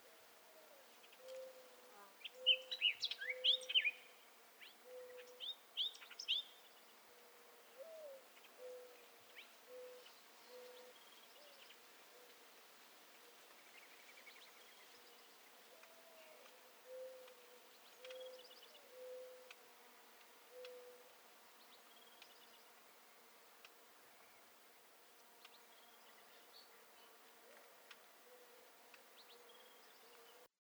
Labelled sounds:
Hooded Oriole (Icterus cucullatus)